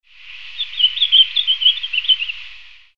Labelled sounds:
Ultramarine Grosbeak (Cyanoloxia brissonii)
- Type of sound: song
- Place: Argentina Parque Nacional Baritu, Salta, Argentina
- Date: 1991-01-23